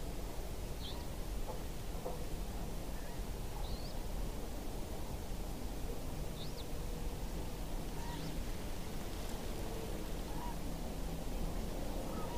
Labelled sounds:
Common Crane (Grus grus)
- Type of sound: flight call